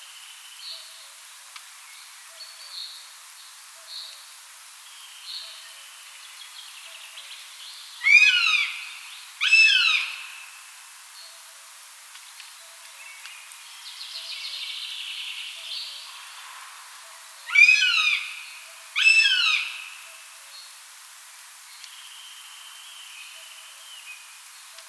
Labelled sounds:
Northern Goshawk (Accipiter gentilis)
- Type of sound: call